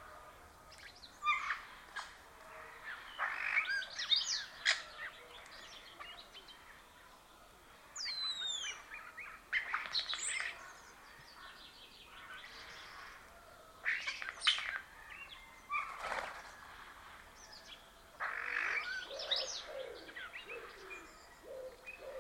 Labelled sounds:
Common Starling (Sturnus vulgaris)
- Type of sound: song